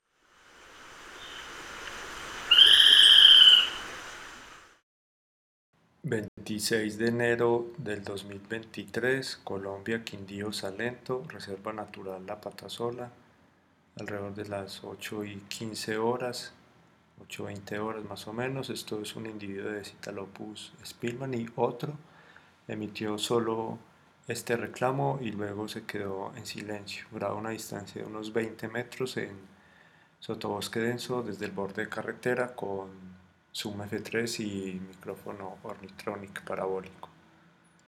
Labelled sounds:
Spillmann's Tapaculo (Scytalopus spillmanni)
- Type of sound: call
- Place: AICA La Patasola, Vereda Boquía, Salento, Quindio, Colombia
- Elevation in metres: 2300
- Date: 2023-01-26 08:20
- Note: Field notes at 00:06